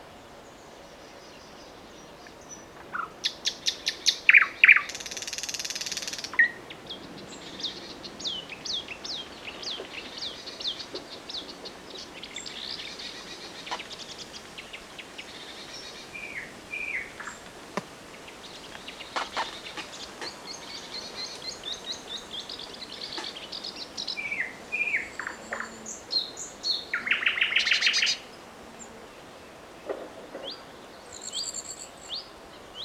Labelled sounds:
Thrush Nightingale (Luscinia luscinia)
- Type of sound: song
- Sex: male
- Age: adult
- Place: Polder nahe Stolpe bis zur Brücke, Germany
- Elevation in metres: 0
- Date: 2023-05-26 10:06